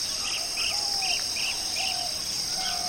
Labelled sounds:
Blue-tailed Bee-eater (Merops philippinus)
- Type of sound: call
- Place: Palm Garden Hotel, Anuradhapura, North Central Province, Sri Lanka
- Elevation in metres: 110
- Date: 2014-12-09 07:00